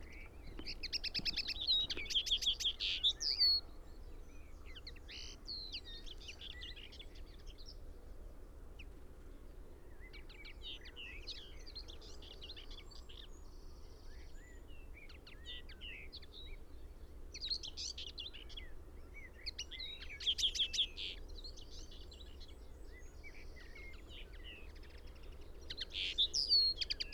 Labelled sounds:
Common Linnet (Linaria cannabina)
- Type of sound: song
- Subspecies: cannabina
- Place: Ryedale District, (near Weaverthorpe), North Yorkshire, England, United Kingdom
- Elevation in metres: 90
- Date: 2020-04-23 06:41